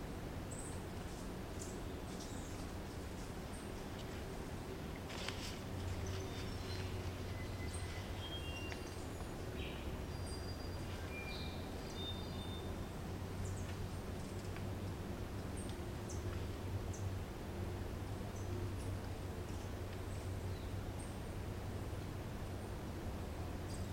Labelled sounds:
Green-breasted Mountaingem (Lampornis sybillae)
- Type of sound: song